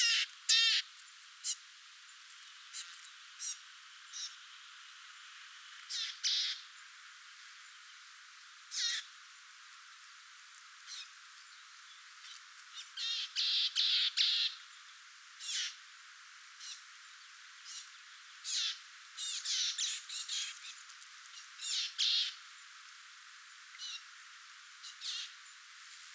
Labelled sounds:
Willow Tit (Poecile montanus)
- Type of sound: call